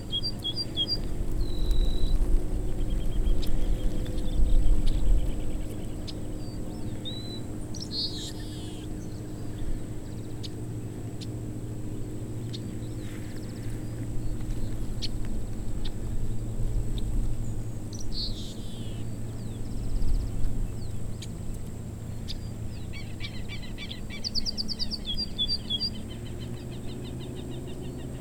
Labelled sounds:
Chestnut-capped Blackbird (Chrysomus ruficapillus)